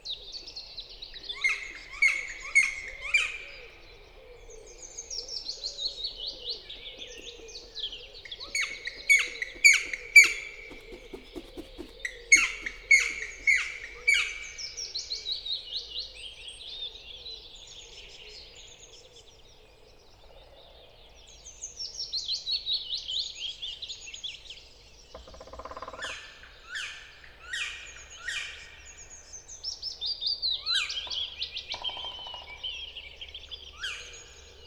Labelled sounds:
Black Woodpecker (Dryocopus martius)
- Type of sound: call
- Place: Sala Municipality, Västmanlands län, Sweden
- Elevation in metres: 70
- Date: 2018-04-29 05:30
- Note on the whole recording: An unattended recording of probable Black Woodpecker, although perhaps Three-toed is possible. Could anyone advise? Recorded on a pair of Rode NT1As in ORTF formation to a SD MixPre3